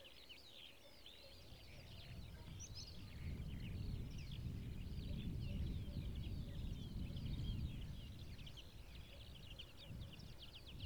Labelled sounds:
Corn Bunting (Emberiza calandra)
- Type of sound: song